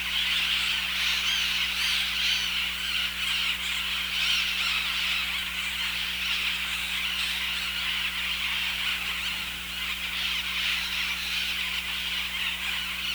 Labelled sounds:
Blue-crowned Parakeet (Thectocercus acuticaudatus)
- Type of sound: flight call